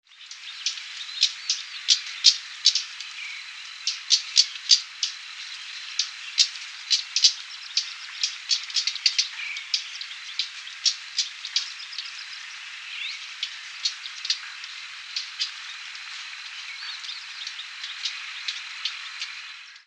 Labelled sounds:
Black-browed Reed Warbler (Acrocephalus bistrigiceps)
- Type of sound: song
- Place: Inle Lake, Myanmar
- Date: 2006-12-26